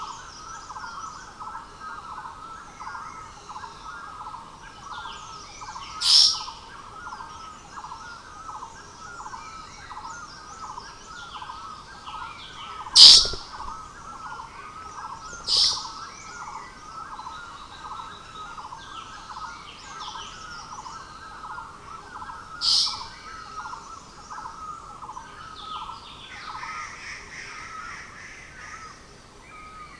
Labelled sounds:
Blue Whistling Thrush (Myophonus caeruleus)
- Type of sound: alarm call
- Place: Wangdue Phodrang, Bhutan
- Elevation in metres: 1300
- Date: 2017-04-26 10:00